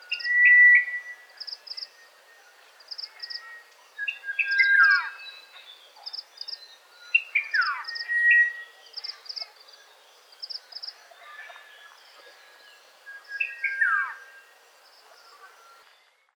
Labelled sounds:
Brown Illadopsis (Illadopsis fulvescens)